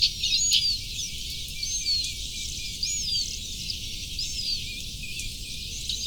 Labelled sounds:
Western Marsh Harrier (Circus aeruginosus)
- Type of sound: flight call
- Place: Policoro, Matera, Basilicata, Italy
- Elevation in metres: 0
- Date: 2018-03-02 10:00